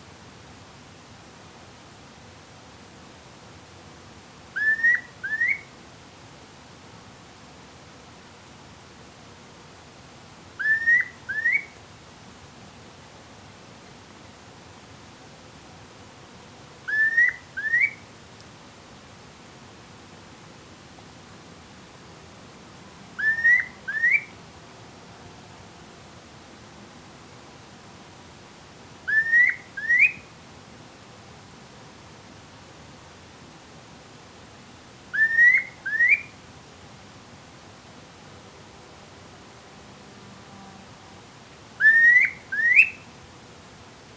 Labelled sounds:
Santa Marta Antpitta (Grallaria bangsi)
- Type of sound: song